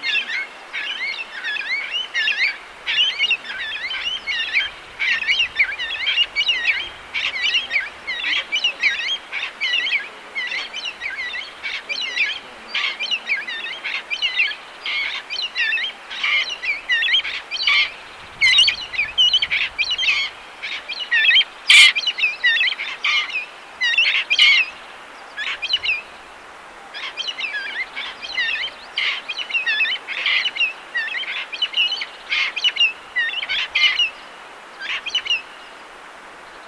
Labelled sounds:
Szechenyi's Monal-Partridge (Tetraophasis szechenyii)
- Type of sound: call